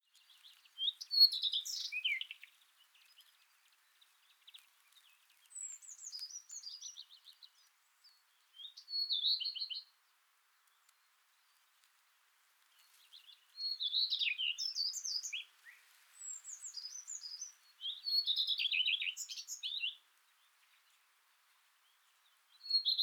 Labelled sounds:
Common Redstart (Phoenicurus phoenicurus)
- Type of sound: song
- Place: Wetteraukreis (near Bad Vilbel), Darmstadt, Hessen, Germany
- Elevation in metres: 150
- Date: 2021-05-02 11:00
- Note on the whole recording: windy